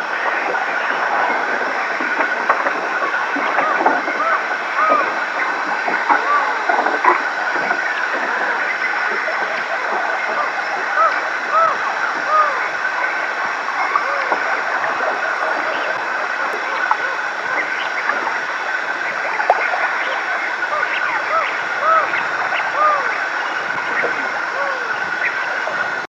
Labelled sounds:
Slaty-backed Forest Falcon (Micrastur mirandollei)
- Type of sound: song
- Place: Rio Cuchichá, Parque Estadual Chandless, Manoel Urbano, Acre, Brazil
- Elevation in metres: 190
- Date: 2008-02-22 18:20
- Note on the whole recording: DCB 608-15